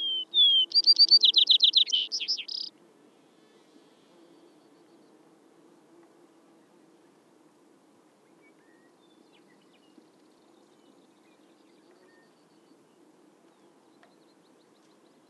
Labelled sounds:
Vesper Sparrow (Pooecetes gramineus)
- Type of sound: song